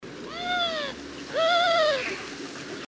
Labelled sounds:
Eurasian Collared Dove (Streptopelia decaocto)
- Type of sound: call
- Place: Khairkan Uul below, Mongolia
- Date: 2013-06-10 12:03